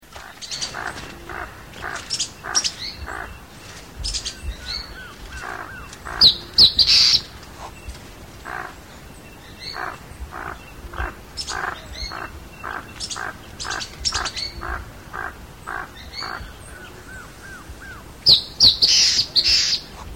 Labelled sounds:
Streak-headed Antbird (Drymophila striaticeps)
- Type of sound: call, song
- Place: Apa Apa, near Chulumani, La Paz, Bolivia
- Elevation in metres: 2000
- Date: 1999-08-08 7:21
- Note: Admin note:originally uploaded as Drymophila caudata caudata After playback. Calls of male and female meeting. At 2300 m. LNS# 101901